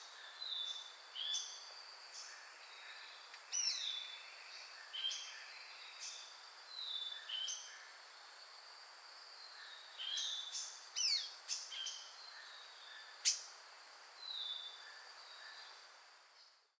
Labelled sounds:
Grey-and-buff Woodpecker (Hemicircus concretus)
- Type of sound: call